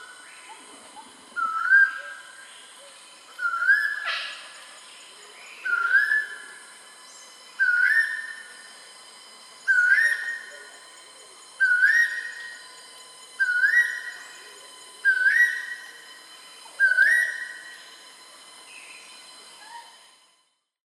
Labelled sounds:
Pacific Koel (Eudynamys orientalis)
- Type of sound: song